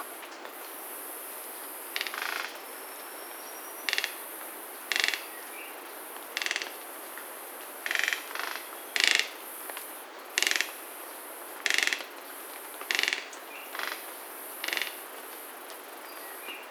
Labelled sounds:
Black-billed Mountain Toucan (Andigena nigrirostris)
- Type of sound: call
- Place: Guacamayos Ridge, Napo, Ecuador
- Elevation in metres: 2200
- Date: 2017-09-17 08:00